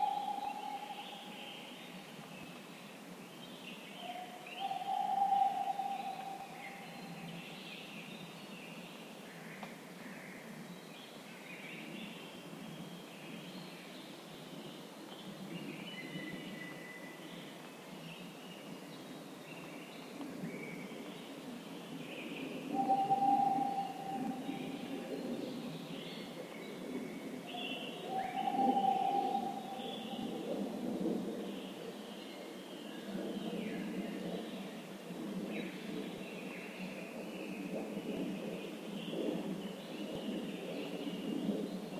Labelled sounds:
Tawny Owl (Strix aluco)
- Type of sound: song